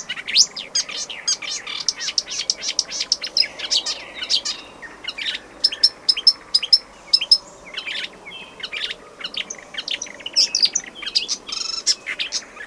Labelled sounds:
Marsh Warbler (Acrocephalus palustris)
- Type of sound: song